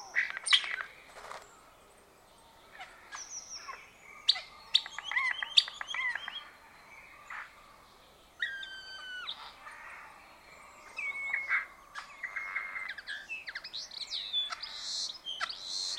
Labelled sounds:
Common Starling (Sturnus vulgaris)
- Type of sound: song